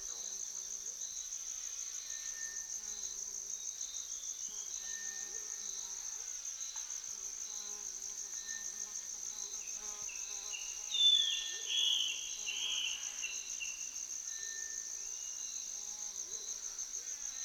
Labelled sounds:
Black-spotted Bare-eye (Phlegopsis nigromaculata)